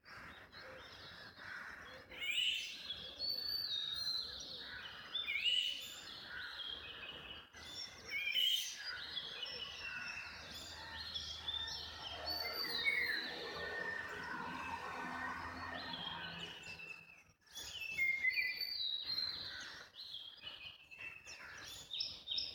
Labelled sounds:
Indian Golden Oriole (Oriolus kundoo)
- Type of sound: call